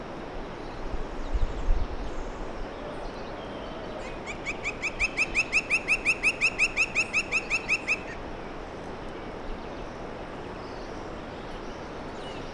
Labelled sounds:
Lineated Woodpecker (Dryocopus lineatus)
- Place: Villamaría, Caldas, Colombia
- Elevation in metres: 1500
- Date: 2021-01-23 09:30